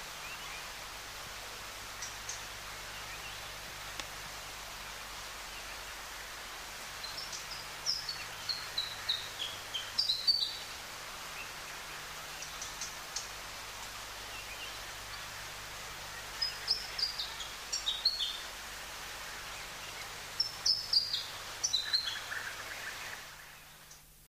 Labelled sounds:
Olive Sunbird (Cyanomitra olivacea)
- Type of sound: song